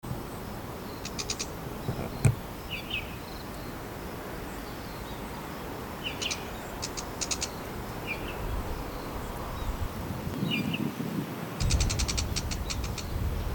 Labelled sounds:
Burmese Shrike (Lanius collurioides)
- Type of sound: song, subsong
- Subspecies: collurioides
- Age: juvenile
- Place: 武宣北部新江, Laibin, Guangxi, China
- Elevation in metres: 60
- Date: 2022-08-07 11:46
- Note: zoom F1+sgh6 recorded a different individual, a younger bird first diving into bushes, then calling inside